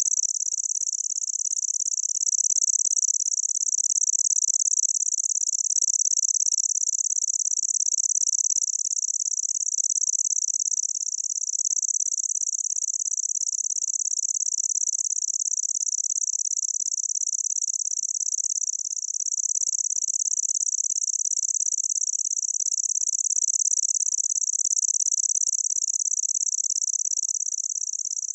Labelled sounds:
Lanceolated Warbler (Locustella lanceolata)
- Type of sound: song